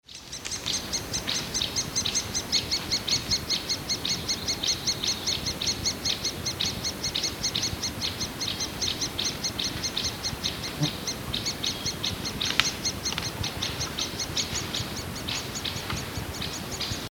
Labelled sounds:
Great Spotted Woodpecker (Dendrocopos major)
- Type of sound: call, calls of fledged juveniles
- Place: Bialowieza, Poland
- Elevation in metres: 170
- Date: 1988-07-02